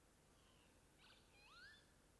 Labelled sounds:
Northern Lapwing (Vanellus vanellus)
- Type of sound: call
- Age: adult
- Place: Kinloch, Isle of Rum, Scotland, United Kingdom
- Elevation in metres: 10
- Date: 2021-03-20 22:32